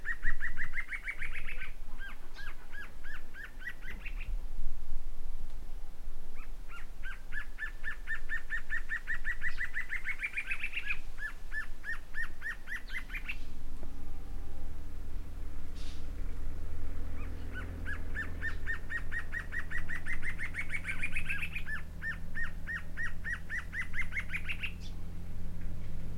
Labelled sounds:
Black-crested Antshrike (Sakesphorus canadensis)
- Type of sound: duet, song
- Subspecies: trinitatis
- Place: Kwamatang landing, Rupununi River, Guyana
- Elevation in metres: 100
- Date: 2010-03-19 10:10
- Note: natural vocalization, male first with faster longer song, female follows with shorter slower notes with 2 bounce-up notes at end